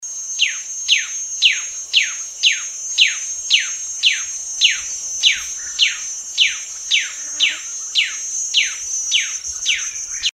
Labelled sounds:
Red-eyed Puffback (Dryoscopus senegalensis)
- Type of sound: alarm call
- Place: Mankon Sacred Forest, Mankon, Cameroon
- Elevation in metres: 1100
- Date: 2012-04-03
- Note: Possible alarm call, no playback used so something else disturbing it